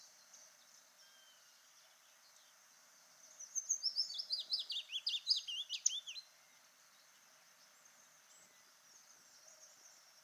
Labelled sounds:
Willow Warbler (Phylloscopus trochilus)
- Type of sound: song
- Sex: male
- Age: adult
- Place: Municipal District of Rosslare (near Coddstown), Wexford, County Wexford, Ireland
- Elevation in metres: 0
- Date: 2024-04-15 08:00